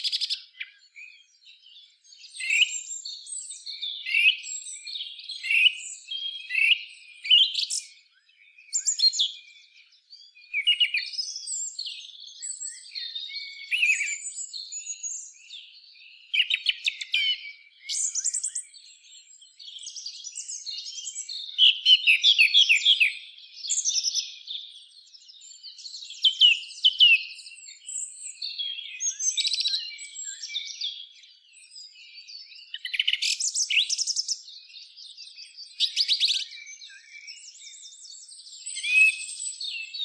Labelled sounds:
Song Thrush (Turdus philomelos)
- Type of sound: song